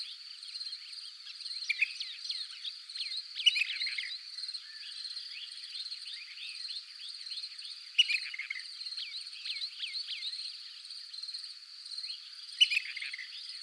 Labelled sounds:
Ash-throated Flycatcher (Myiarchus cinerascens)
- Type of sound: dawn song